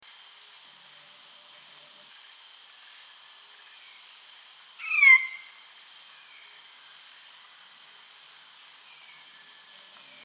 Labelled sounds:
Dark-throated Oriole (Oriolus xanthonotus)
- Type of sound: call
- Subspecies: xanthonotus
- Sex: female
- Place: Taman Negara: Merapoh entrance road, Pahang, Malaysia
- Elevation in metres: 180
- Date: 2016-08-21 16:53